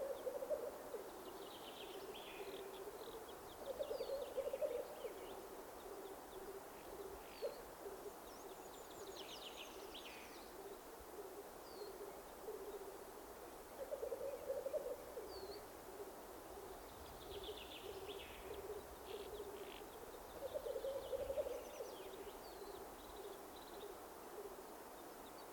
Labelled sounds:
Black Grouse (Lyrurus tetrix)
- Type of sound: song